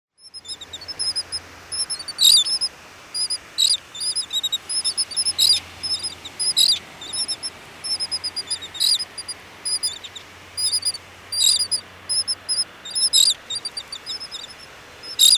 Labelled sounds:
Royal Tern (Thalasseus maximus)
- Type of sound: begging call, call
- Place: Coronado beach, San Diego County, California, United States
- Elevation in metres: 0
- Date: 2018-10-31 09:25
- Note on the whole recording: immature Royal Terns calling on beach